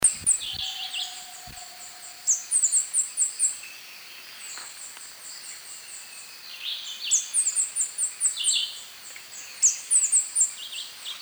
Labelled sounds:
White-chinned Sapphire (Chlorestes cyanus)
- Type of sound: song
- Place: Reserva Biológica de Sooretama, ES, Brazil
- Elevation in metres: 90
- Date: 1998-10-29 07:40